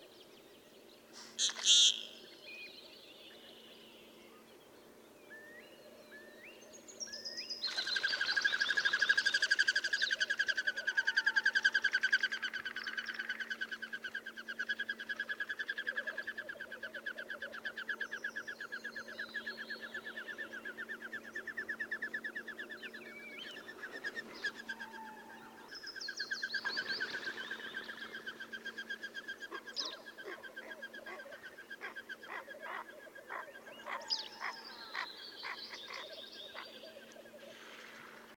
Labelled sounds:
Common Goldeneye (Bucephala clangula)